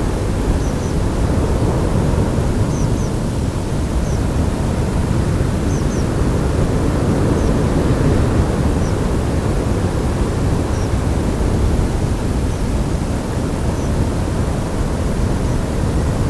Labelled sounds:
Tree Pipit (Anthus trivialis)
- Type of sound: flight call